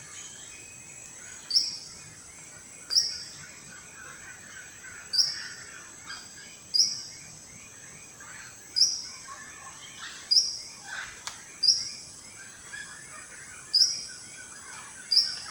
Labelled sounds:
Black-capped Pygmy Tyrant (Myiornis atricapillus)
- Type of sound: song